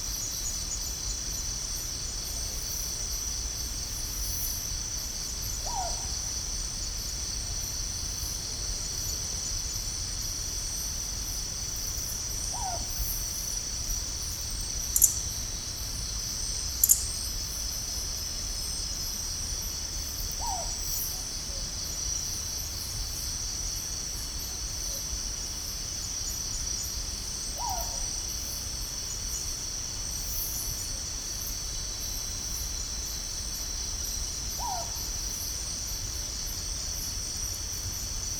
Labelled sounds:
Collared Scops Owl (Otus lettia)
- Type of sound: song